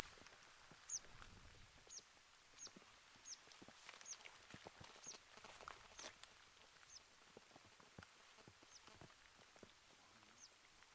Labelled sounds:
Citrine Wagtail (Motacilla citreola)
- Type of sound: flight call
- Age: juvenile
- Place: Village (near Norwick), Shetland Islands, Scotland, United Kingdom
- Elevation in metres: 20
- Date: 2021-09-29 12:53
- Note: 1w bird